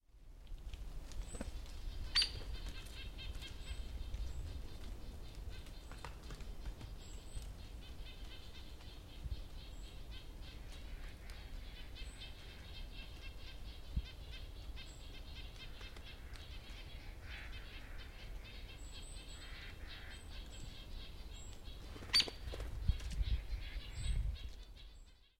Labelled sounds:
Hairy Woodpecker (Leuconotopicus villosus)
- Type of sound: call
- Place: Dry Canyon, Cache Co., UT, United States
- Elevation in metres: 2130
- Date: 2011-10-23 13:00
- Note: Hairy Woodpecker is the same bird recorded in 94894; Red-breasted Nuthatches and Golden-crowned Kinglet are mobbing ? in the top of nearby firs